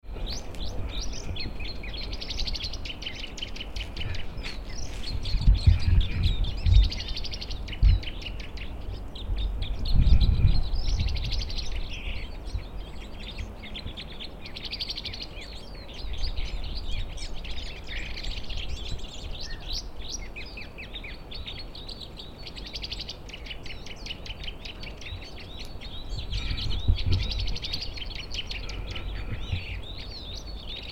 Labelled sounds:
Two-barred Crossbill (Loxia leucoptera)
- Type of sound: song
- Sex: male
- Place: Gmina Lipowiec Kościelny, mławski, mazowieckie, Poland
- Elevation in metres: 160
- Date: 2014-02-26 09:30